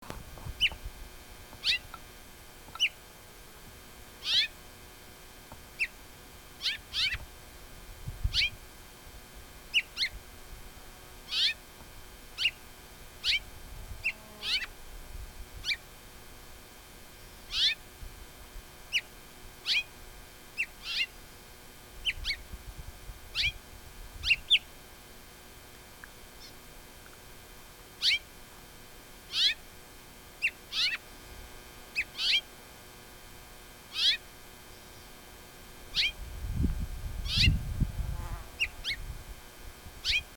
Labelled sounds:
House Finch (Haemorhous mexicanus)
- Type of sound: call, call notes of male
- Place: Skyline Road, Mauna Kea, Hawaii Island, Hawaii [N 19° 52.313ʹ W 155° 22.839ʹ ], United States
- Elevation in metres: 2650
- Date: 2010-06-17 14:20